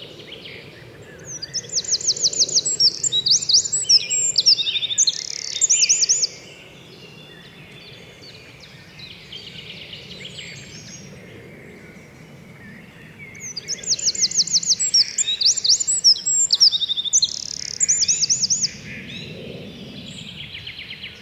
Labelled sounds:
Eurasian Wren (Troglodytes troglodytes)
- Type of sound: song